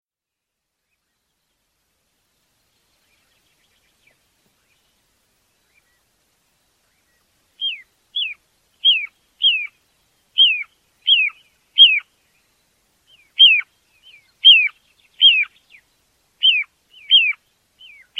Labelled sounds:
Little Ringed Plover (Charadrius dubius)
- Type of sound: call, flight call
- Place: Kalavashtitsa, Strelcha, Pazardzhik Province, Bulgaria
- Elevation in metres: 500
- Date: 2017-06-10 20:20